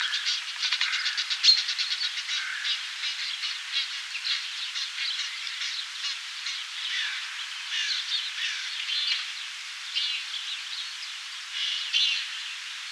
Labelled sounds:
Egyptian Goose (Alopochen aegyptiaca)
- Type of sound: call
- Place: Canal (near Bourogne), Territoire de Belfort, Bourgogne-Franche-Comté, France
- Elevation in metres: 340
- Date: 2022-01-02 10:29
- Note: Un groupe de 23 instalé dans un champ moissonné (maïs) partielement innondé à environ 200 m. Zoom H2n